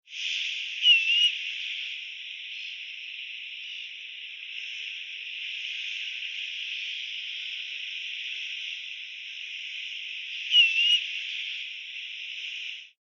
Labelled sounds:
Grey Plover (Pluvialis squatarola)
- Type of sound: call
- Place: Hoofdplaat, Zeeland, Netherlands
- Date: 2007-09-09 08:00